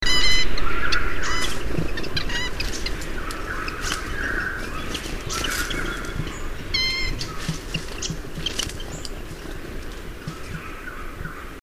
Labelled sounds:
White-naped Yuhina (Yuhina bakeri)
- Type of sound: call
- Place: Buxa Tiger Reserve, West Bengal, India
- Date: 2006-02-08